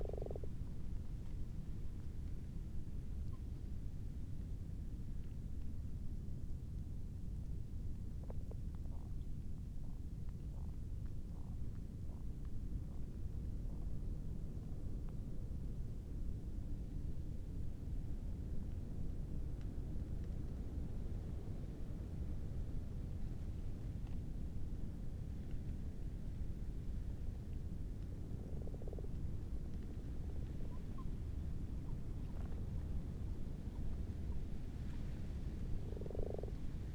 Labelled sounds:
Common Frog (Rana temporaria)
- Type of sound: advertisement call